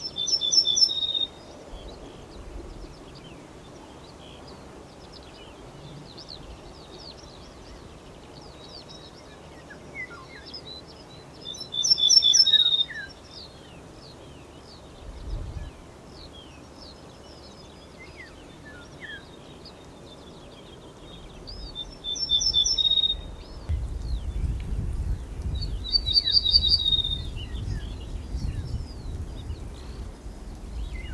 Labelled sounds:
Ortolan Bunting (Emberiza hortulana)
- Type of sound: song